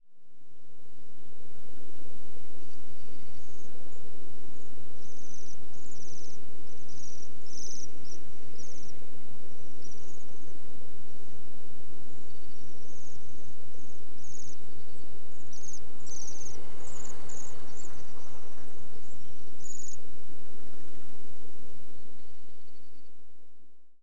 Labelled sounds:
Bohemian Waxwing (Bombycilla garrulus)
- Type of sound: flight call
- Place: Landsort, Nynäshamn Municipality, Stockholms län, Sweden
- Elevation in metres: 10
- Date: 2022-10-21 10:00